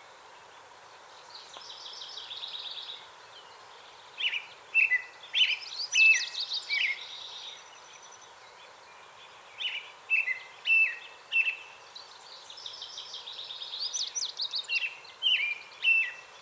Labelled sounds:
American Robin (Turdus migratorius)
- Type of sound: song